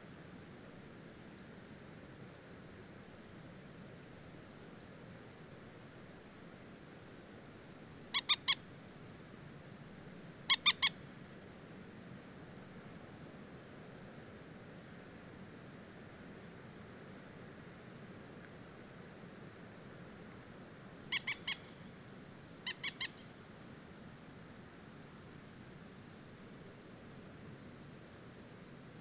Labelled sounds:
Common Moorhen (Gallinula chloropus)
- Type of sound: nocturnal flight call